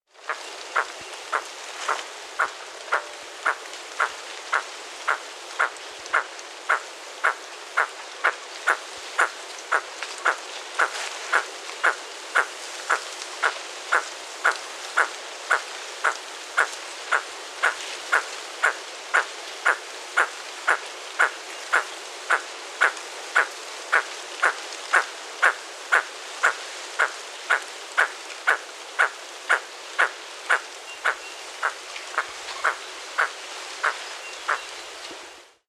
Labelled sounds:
White-throated Toucanet (Aulacorhynchus albivitta)
- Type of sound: song
- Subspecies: lautus
- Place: Santa Marta Lorenzo road, Magdalena, Colombia
- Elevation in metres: 500
- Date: 1994-01-03 10:15
- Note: ID certainty 100%. (Archiv. tape 24 side A track 48 seq. A)